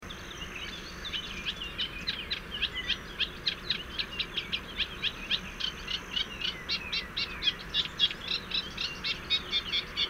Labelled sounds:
Eurasian Reed Warbler (Acrocephalus scirpaceus)
- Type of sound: song
- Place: Visano, Province of Brescia, Lombardy, Italy
- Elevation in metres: 60
- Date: 2013-06-03 10:00